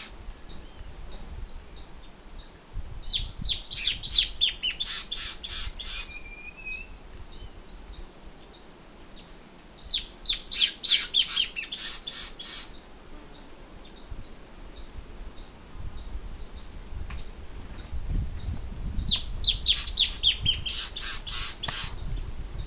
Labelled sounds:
Streak-headed Antbird (Drymophila striaticeps)